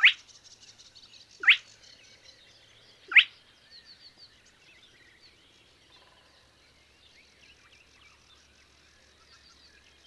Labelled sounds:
Spotted Crake (Porzana porzana)
- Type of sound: song